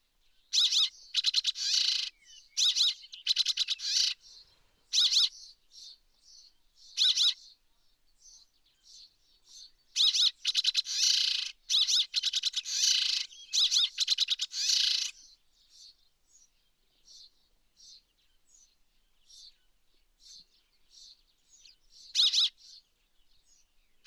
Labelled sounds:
Rock Sparrow (Petronia petronia)
- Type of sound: song